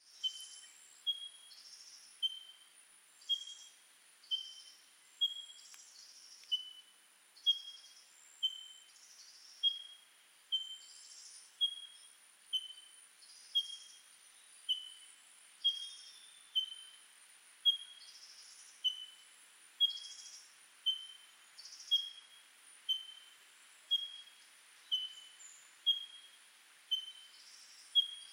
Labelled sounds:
Olive Sunbird (Cyanomitra olivacea)
- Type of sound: call
- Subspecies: guineensis
- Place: Parc National de la Forêt du Banco, Abidjan, Ivory Coast
- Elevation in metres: 30
- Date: 2016-07-24 12:15
- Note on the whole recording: Advertising call/song?